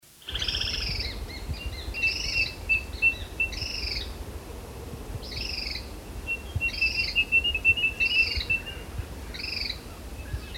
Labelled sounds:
Brown-rumped Tapaculo (Scytalopus latebricola)
- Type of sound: call
- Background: Amazona mercenaria (call), Henicorhina (song)
- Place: Magdalena: San Lorenzo ridge, Sierra Nevada de Santa Marta, Colombia
- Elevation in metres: 2550
- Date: 2007-02-03 07:15
- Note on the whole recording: Bamboo thicket in humid forest. Krabbe (2008) cut 11. Tape reference: A 83-99